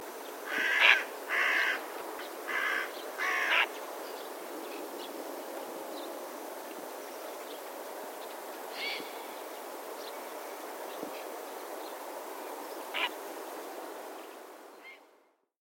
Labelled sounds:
Purple Heron (Ardea purpurea)
- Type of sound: flight call
- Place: Müntschemier, Erlach District, Canton of Bern, Switzerland
- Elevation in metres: 440
- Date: 2017-08-01 06:20